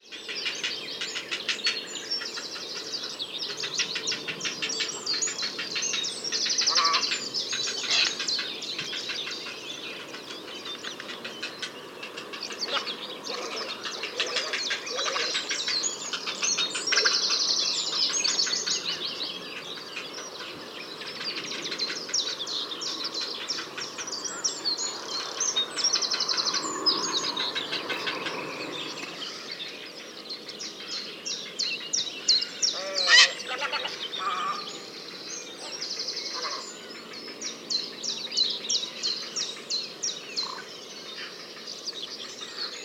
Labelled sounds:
Little Egret (Egretta garzetta)
- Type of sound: call, gargling advertising call
- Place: Great Britain (near Layer Breton), Essex, England, United Kingdom
- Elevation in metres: 20
- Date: 2022-04-29 07:30